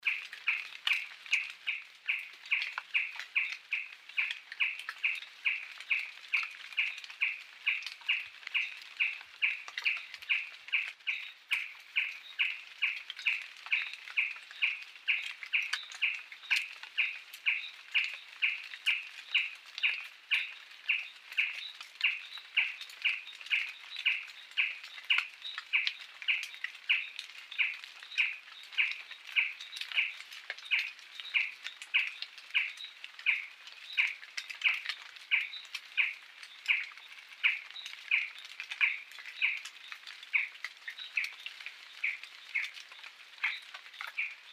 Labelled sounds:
Rufous-vented Tapaculo (Scytalopus femoralis)
- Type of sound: song?
- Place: ECOAN Lodge, Abra Patricia, Peru
- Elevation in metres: 2300
- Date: 2010-12-29